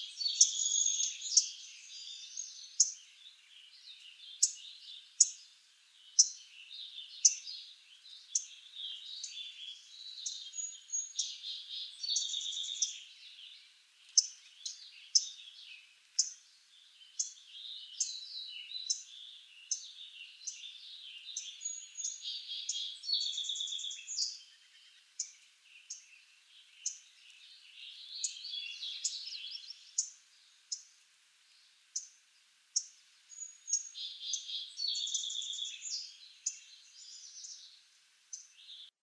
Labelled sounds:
MacGillivray's Warbler (Geothlypis tolmiei)
- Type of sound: call